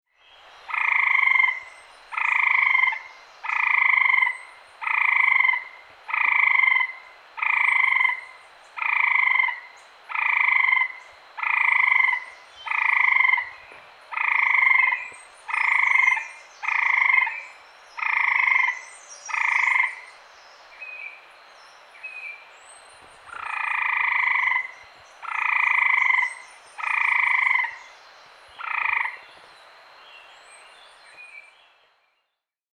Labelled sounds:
Stiles's Tapaculo (Scytalopus stilesi)
- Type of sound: song
- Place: La Romera near Medellin, Antioquia, Colombia
- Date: 2011-02-05 07:00